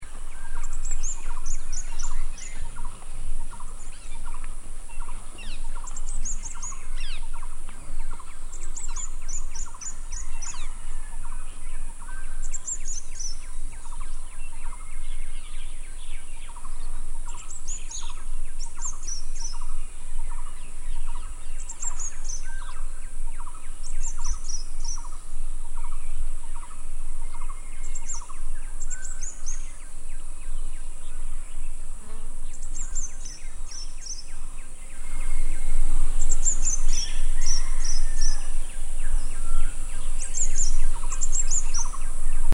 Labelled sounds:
Crimson Sunbird (Aethopyga siparaja)
- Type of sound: song
- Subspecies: labecula
- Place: Tea estate near Kaziranga National Park, India
- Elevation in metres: 100
- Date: 2011-04-11 08:30
- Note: Subspecies identification based on range only